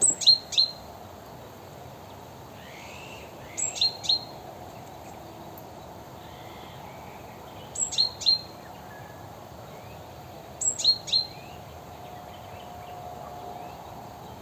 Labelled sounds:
Common Chaffinch (Fringilla coelebs)
- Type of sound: call
- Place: Soto del Real - Reserva de la biosfera Cuencas altas de los ríos Manzanares, Lozoya y Guadarrama, Spain
- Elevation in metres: 900
- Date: 2020-05-05 8:51